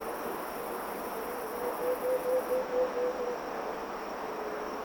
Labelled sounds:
Variegated Antpitta (Grallaria varia)
- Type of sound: song
- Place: Londrina, Paraná, Brazil
- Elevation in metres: 550
- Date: 2017-04-08 09:10